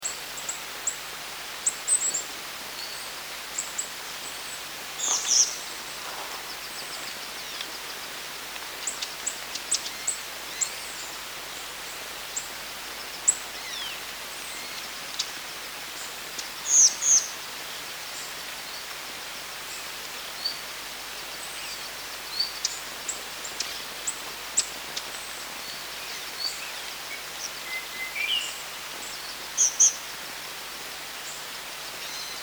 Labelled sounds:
Sulphur-billed Nuthatch (Sitta oenochlamys)
- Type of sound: song
- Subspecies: mesoleuca
- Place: Mount Polis, Luzon, Philippines